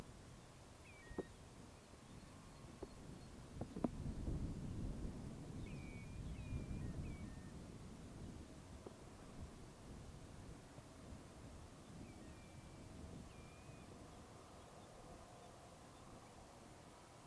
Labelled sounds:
Common Redshank (Tringa totanus)
- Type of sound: call
- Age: adult
- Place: Noyelles-sur-Mer, Somme, Hauts-de-France, France
- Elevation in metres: 0
- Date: 2021-06-09 22:53